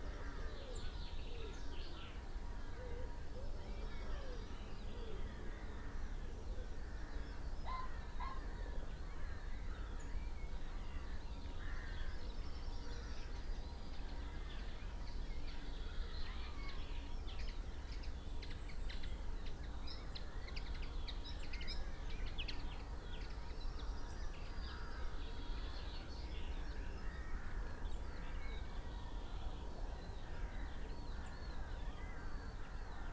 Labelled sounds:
Carrion Crow (Corvus corone)